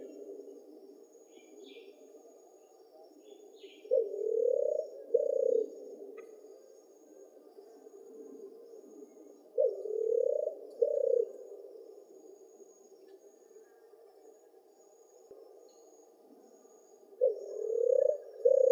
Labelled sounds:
White-crowned Pigeon (Patagioenas leucocephala)
- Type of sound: song